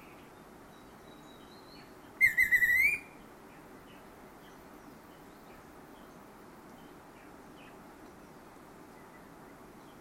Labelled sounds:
Watkins's Antpitta (Grallaria watkinsi)
- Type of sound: call?